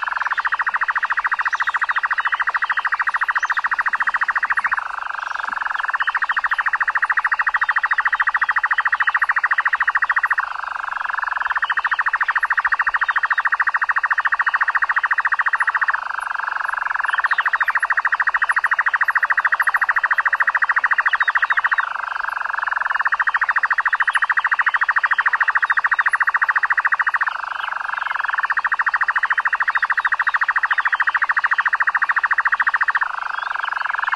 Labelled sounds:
Square-tailed Nightjar (Caprimulgus fossii)
- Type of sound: song